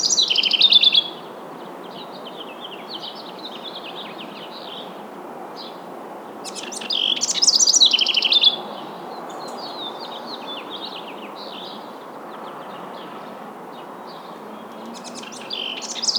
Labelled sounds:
House Wren (Troglodytes aedon)
- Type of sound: call